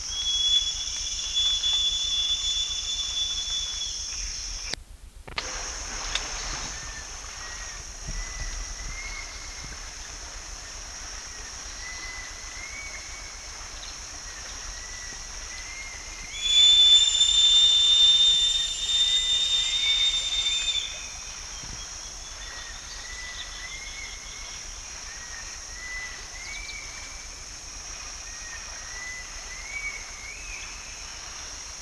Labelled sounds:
Great Black Hawk (Buteogallus urubitinga)
- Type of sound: call